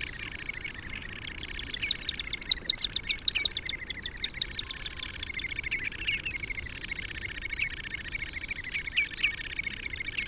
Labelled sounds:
Common Sandpiper (Actitis hypoleucos)